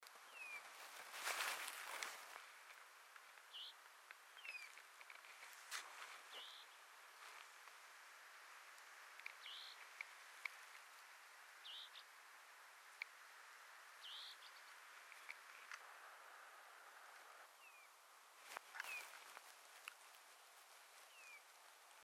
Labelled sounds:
Azores Bullfinch (Pyrrhula murina)
- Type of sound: call
- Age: adult
- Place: Nordeste (near Agua Retorta), Nordeste, Açores, Portugal
- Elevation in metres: 850
- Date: 2023-08-17 13:29
- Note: two adult birds (pair?) calling to each other while feeding